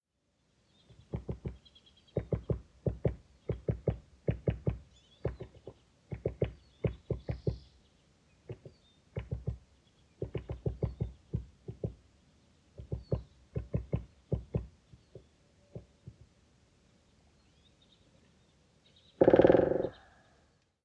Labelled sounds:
Great Spotted Woodpecker (Dendrocopos major)
- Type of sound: drumming
- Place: Degersjön, Umeå Municipality, Västerbottens län, Sweden
- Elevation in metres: 50
- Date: 2022-03-21 08:00